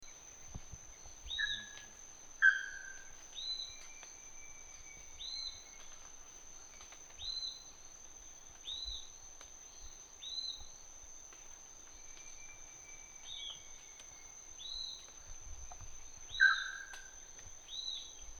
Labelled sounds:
Bare-throated Bellbird (Procnias nudicollis)
- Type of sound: Immature song
- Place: Taquara - Belmonte, Bahia, Brazil
- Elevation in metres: 220
- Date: 2012-05-10 06:30